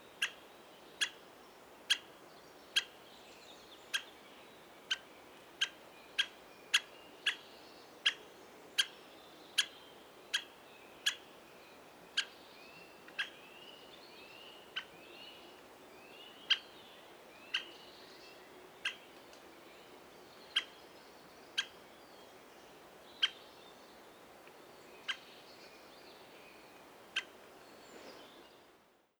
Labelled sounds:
White-backed Woodpecker (Dendrocopos leucotos)